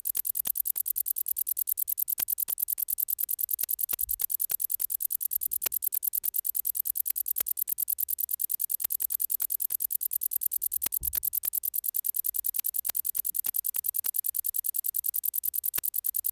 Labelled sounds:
Wartbiter (Decticus verrucivorus)
- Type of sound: calling song